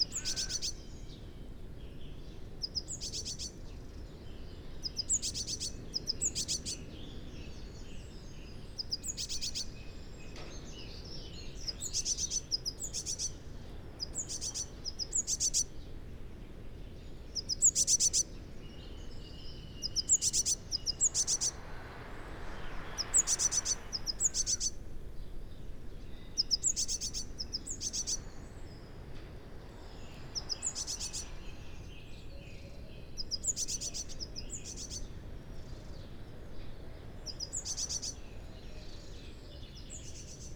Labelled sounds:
Eurasian Blue Tit (Cyanistes caeruleus)
- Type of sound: call
- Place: Ryedale District (near Helperthorpe), North Yorkshire, England, United Kingdom
- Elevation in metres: 80
- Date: 2016-05-02 05:30